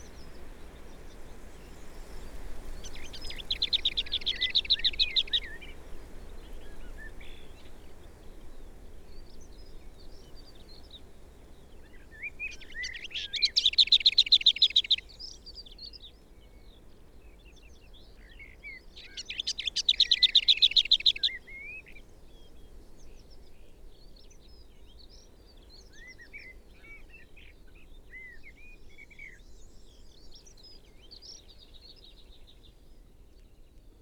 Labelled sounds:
Lesser Whitethroat (Curruca curruca)
- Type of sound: song
- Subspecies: curruca
- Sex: male
- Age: adult
- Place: Ryedale District (near West Lutton), North Yorkshire, England, United Kingdom
- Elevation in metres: 100
- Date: 2021-05-11 07:59